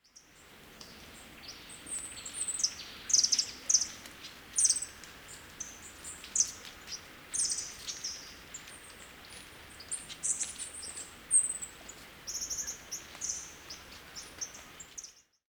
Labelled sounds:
Variegated Fairywren (Malurus lamberti)
- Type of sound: call
- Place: Royal National Park, New South Wales, Australia
- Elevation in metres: 100
- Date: 2011-12-22 07:00